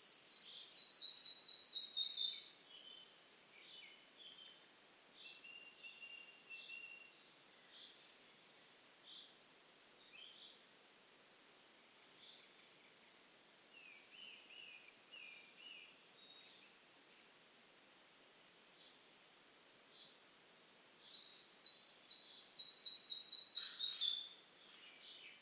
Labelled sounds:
Red-breasted Flycatcher (Ficedula parva)
- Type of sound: song